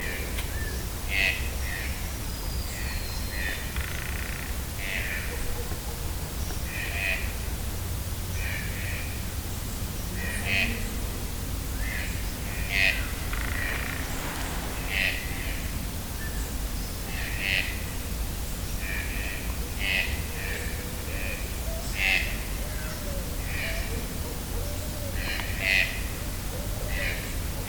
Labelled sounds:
Green-billed Toucan (Ramphastos dicolorus)
- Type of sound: song
- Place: Siderópolis, Santa Catarina state, Brazil
- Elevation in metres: 180
- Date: 2014-08-08 15:00